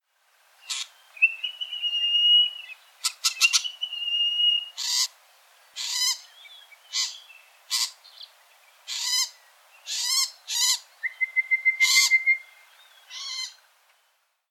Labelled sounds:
Red-backed Shrike (Lanius collurio)
- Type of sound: call
- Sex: female
- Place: JB Marks Local Municipality, Southern DC, North West, South Africa
- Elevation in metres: 1500
- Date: 2019-12-11 06:00
- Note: Bird calling from thorn tree